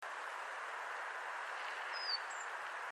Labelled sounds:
Coal Tit (Periparus ater)
- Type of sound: call
- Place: Estuário do Cávado (near Fão), Esposende, Braga, Portugal
- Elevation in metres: 0
- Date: 2016-01-16 14:37